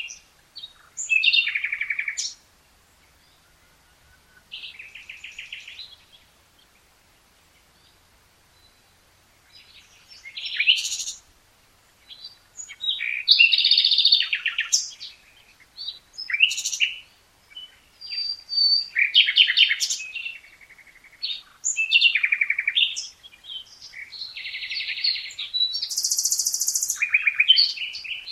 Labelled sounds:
Common Nightingale (Luscinia megarhynchos)
- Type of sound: song